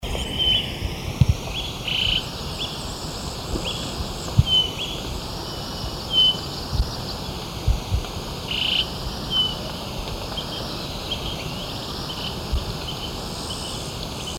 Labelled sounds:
Bronze-green Euphonia (Euphonia mesochrysa)
- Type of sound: duet
- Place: Napo: 3 km NW Guagua Sumaco, Ecuador
- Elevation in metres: 1250
- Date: 2002-07-16 10:05